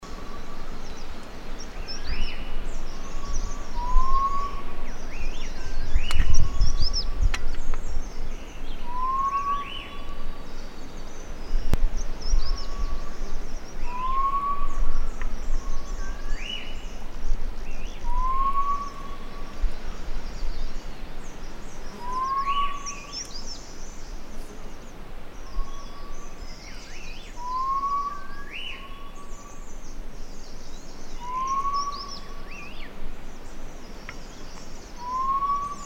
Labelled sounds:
Hill Partridge (Arborophila torqueola)
- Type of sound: call, song
- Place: Eaglenest Wildlife Sanctuary, Arunachal Pradesh, India
- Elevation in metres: 2800
- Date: 2011-04-22 14:00